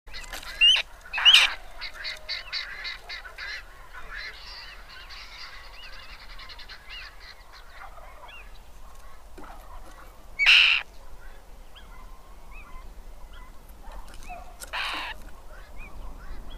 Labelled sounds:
Black-winged Kite (Elanus caeruleus)
- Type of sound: call, flight call
- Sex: female, male
- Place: espartinas, sevilla, andalucía, Spain
- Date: 2017-01-07